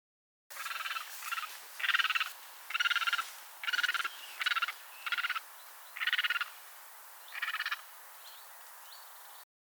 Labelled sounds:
Great Egret (Ardea alba)
- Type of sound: flight call
- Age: adult
- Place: Zellsee (near Wessobrunn), Weilheim-Schongau, Oberbayern, Bayern, Germany
- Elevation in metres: 600
- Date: 2021-09-21 07:29